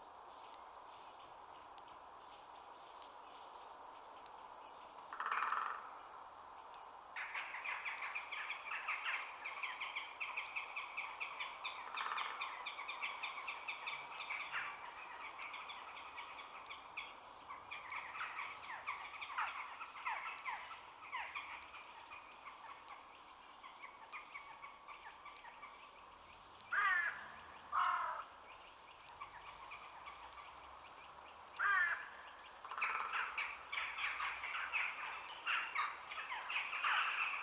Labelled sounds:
Great Spotted Woodpecker (Dendrocopos major)